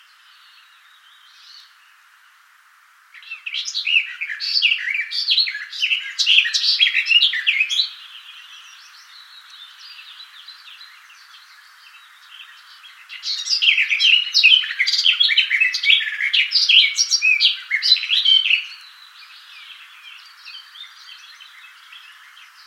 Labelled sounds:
Garden Warbler (Sylvia borin)
- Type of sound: song
- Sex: male
- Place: Storfjord kommune, Troms, Norway
- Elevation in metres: 30
- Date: 2008-06-13 06:00